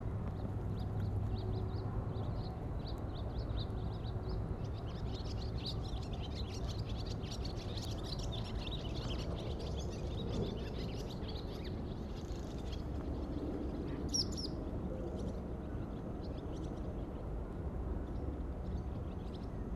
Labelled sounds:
Barn Swallow (Hirundo rustica)
- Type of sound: flight call
- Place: Mykolaiv, Mykolaivs'kyi district, Lviv Oblast, Ukraine
- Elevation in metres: 280
- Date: 2023-07-05 21:00